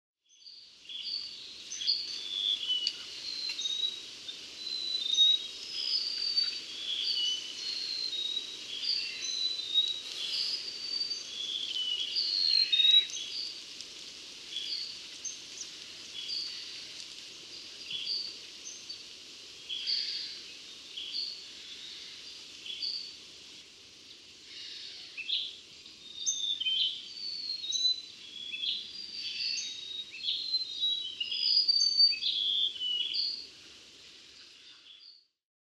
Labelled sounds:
Golden-bellied Gerygone (Gerygone sulphurea)